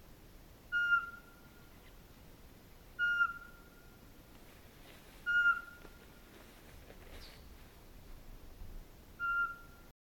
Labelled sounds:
Eurasian Pygmy Owl (Glaucidium passerinum)